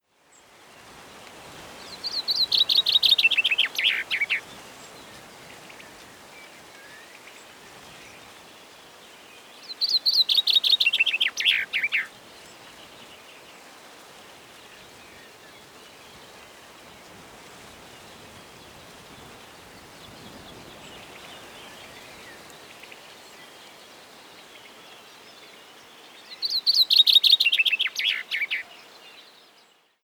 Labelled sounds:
Common Chaffinch (Fringilla coelebs)
- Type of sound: song
- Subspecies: moreletti
- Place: S.Miguel, Açores, Portugal
- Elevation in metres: 280
- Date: 2015-07-03 15:00